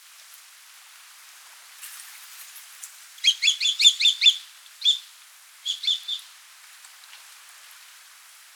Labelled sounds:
Swallow-tailed Kite (Elanoides forficatus)
- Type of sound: courtship vocalization
- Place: Kissimmmee Prairie Preserve, Okeechobee County, Florida, United States
- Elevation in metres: 20
- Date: 2017-03-16 09:30
- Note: A vocalization made by a male bird after presenting a female with a piece of nest building material which she immediately rejected. This occurred 4 times before the female finally flew from her perch